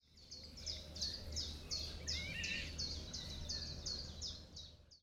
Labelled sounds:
Eurasian Golden Oriole (Oriolus oriolus)
- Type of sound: call
- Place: Rheindelta: Bucht Sandinsel Neuer Rhein, Vorarlberg, Austria
- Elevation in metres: 400
- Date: 2023-05-18 11:55